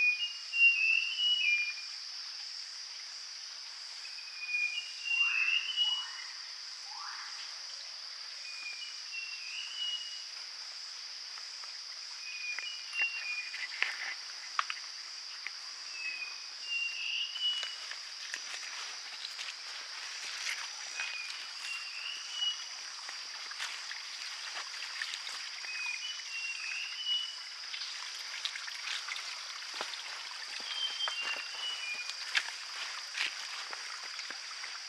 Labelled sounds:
Rusty Mouse-warbler (Origma murina)
- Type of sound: song